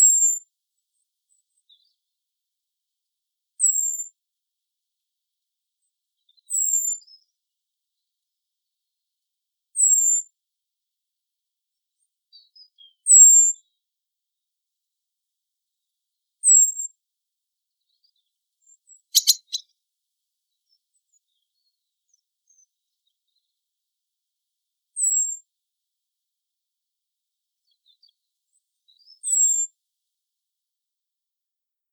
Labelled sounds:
Common Blackbird (Turdus merula)
- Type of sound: call